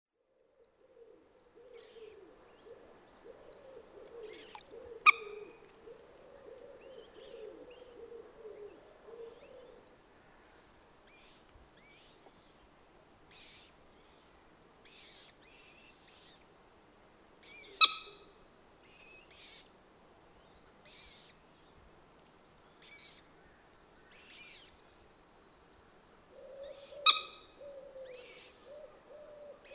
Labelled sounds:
Common Moorhen (Gallinula chloropus)
- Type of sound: call
- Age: juvenile
- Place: Exeter, Devon, United Kingdom
- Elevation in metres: 70
- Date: 2016-07-31 08:30